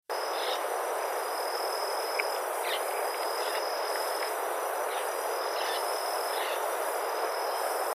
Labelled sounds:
Red-billed Parrot (Pionus sordidus)
- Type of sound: flight call
- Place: Aguas Verdes, San Martin, Peru
- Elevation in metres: 1100
- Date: 2006-09-24 15:00
- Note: Parakeets but unseen at Agues Verdes, about 1300masl. Any suggestions are very much appreciated! Thanks, Herman